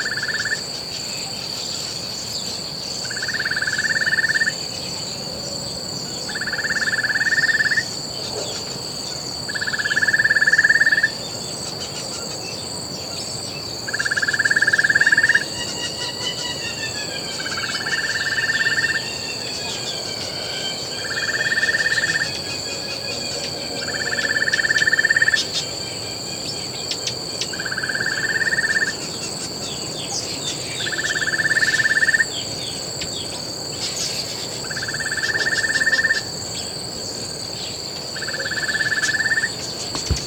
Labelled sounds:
Grey-capped Warbler (Eminia lepida)
- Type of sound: song